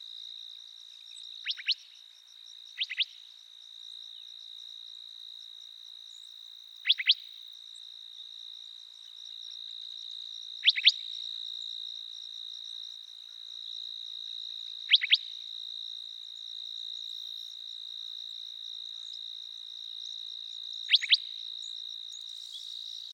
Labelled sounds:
Curve-billed Thrasher (Toxostoma curvirostre)
- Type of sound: call